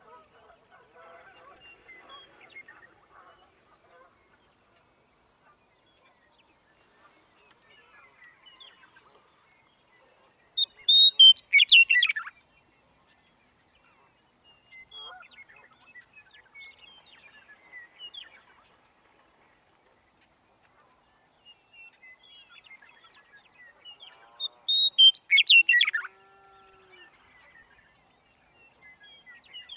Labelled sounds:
Western Meadowlark (Sturnella neglecta)
- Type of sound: song